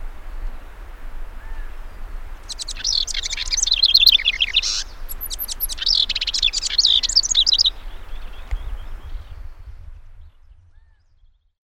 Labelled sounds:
House Wren (Troglodytes aedon)
- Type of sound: song